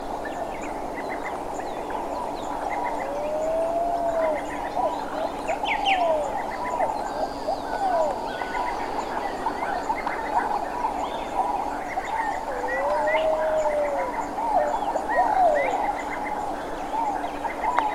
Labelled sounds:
Bare-eyed Pigeon (Patagioenas corensis)
- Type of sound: song
- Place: Peninsula de Araya, Sucre, Venezuela
- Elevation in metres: 0
- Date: 2003-07-28 07:15
- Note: ID certainty 100%. (Archiv. tape 172 side B track 24 seq. B)